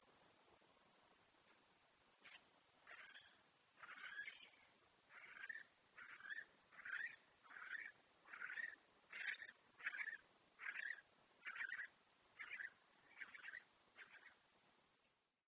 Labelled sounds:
Eurasian Curlew (Numenius arquata)
- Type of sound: call
- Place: La Faute-sur-Mer, Vendée, Pays de la Loire, France
- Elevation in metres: 0
- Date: 2021-01-02 11:00